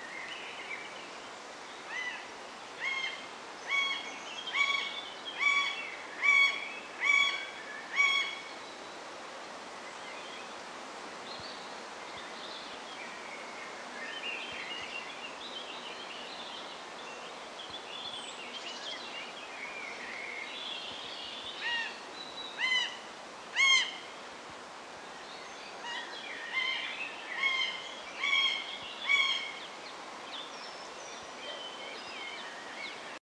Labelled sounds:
Common Buzzard (Buteo buteo)